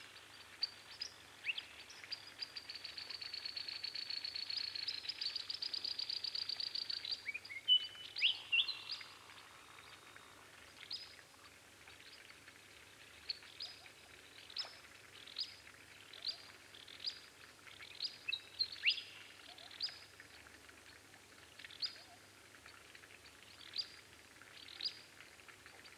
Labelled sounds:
Black-fronted Dotterel (Elseyornis melanops)
- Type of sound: call